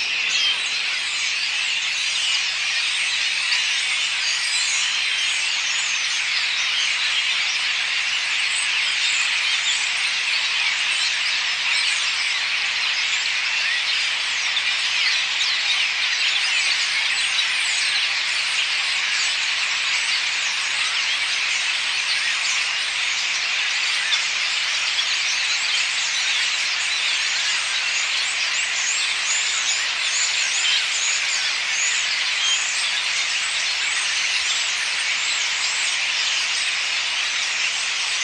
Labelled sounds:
Common Starling (Sturnus vulgaris)
- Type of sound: call